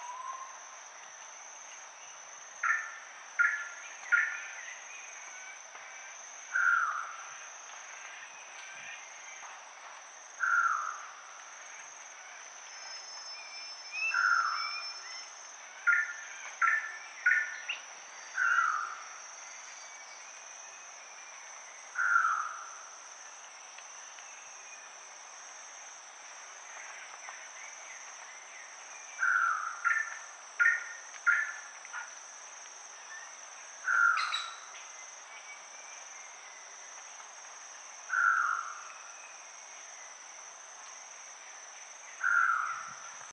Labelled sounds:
Malayan Peacock-Pheasant (Polyplectron malacense)
- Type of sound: call